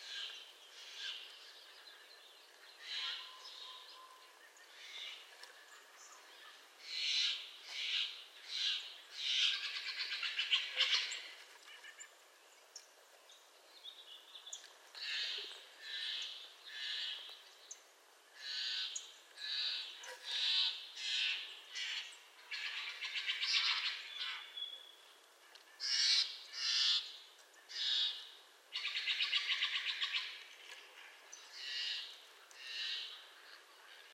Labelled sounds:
Steller's Jay (Cyanocitta stelleri)
- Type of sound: call